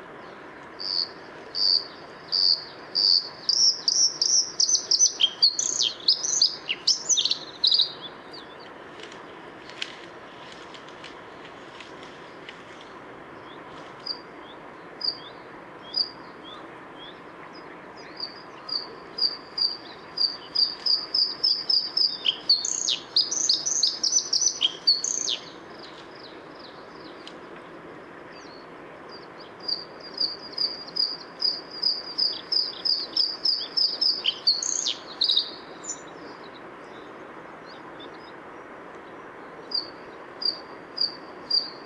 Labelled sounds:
Bluethroat (Luscinia svecica)
- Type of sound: song